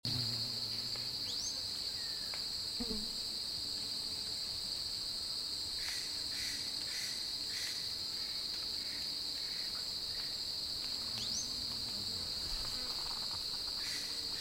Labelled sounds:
Blue-crowned Manakin (Lepidothrix coronata)
- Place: PNN Chiribiquete, sararamano, Colombia
- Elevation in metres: 350
- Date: 2000-01-04